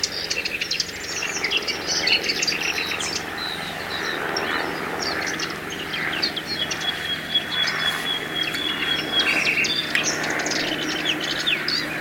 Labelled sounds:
Eastern Subalpine Warbler (Curruca cantillans)
- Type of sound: call, song
- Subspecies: albistriata
- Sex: male
- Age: adult
- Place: Riazzino, Locarno, Ticino, Switzerland
- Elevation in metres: 200
- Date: 2021-04-26 09:30
- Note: Behavior: singing male responding to playback of albistriata song. Modification: slight noise filtering, normalization, filter curve high pass filtering in Audacity